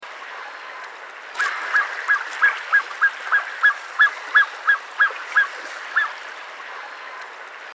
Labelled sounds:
Black-necked Swan (Cygnus melancoryphus)
- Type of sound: call
- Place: Chacao, Chiloe, X Region, Chile
- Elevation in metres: 0
- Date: 2010-02-05 16:00
- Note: call from an adult near a young cygnet